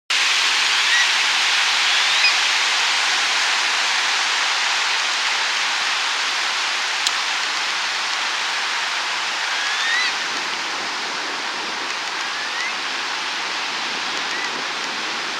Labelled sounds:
Eurasian Curlew (Numenius arquata)
- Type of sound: flight call
- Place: Nala Sopara, Thane, Maharashtra, India
- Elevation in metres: 10
- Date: 2013-12-26 14:51